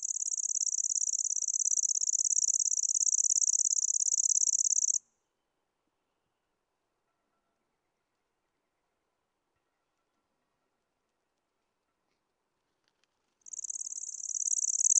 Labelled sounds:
Lanceolated Warbler (Locustella lanceolata)
- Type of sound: song